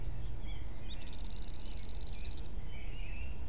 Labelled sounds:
Striped Woodpecker (Veniliornis lignarius)
- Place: Estancilla, Valdivia, Chile
- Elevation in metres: 10
- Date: 2024-02-02 09:00